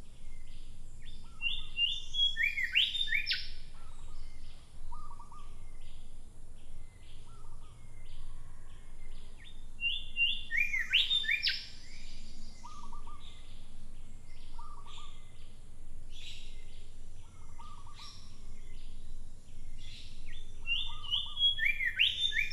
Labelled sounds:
Mangrove Whistler (Pachycephala cinerea)
- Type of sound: song